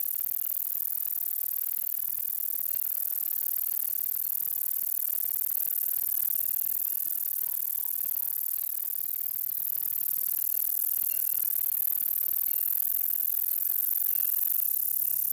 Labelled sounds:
Large Saw-tailed Bush-cricket (Polysarcus denticauda)